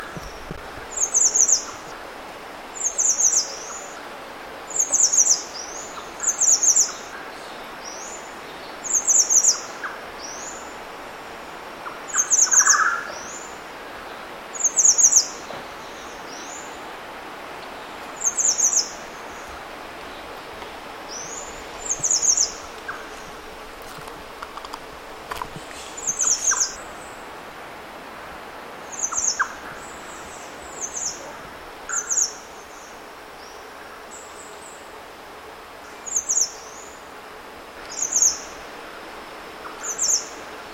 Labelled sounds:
Grey-chinned Minivet (Pericrocotus solaris)
- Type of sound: call
- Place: Mount Kinabalu, Jalan Kinabalu, Sabah, Malaysia
- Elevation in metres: 1800
- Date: 2013-08-16 10:30